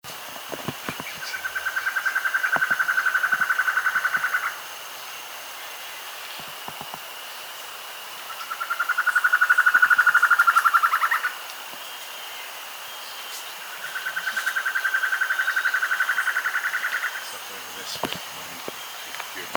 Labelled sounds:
Amazonian Antshrike (Thamnophilus amazonicus)
- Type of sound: song
- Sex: female, male
- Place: Rio Teles Pires. Ilha Ariosto, Brazil
- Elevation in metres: 240
- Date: 2018-10-09 08:00
- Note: Pair about 25ft away in gallery forest on river island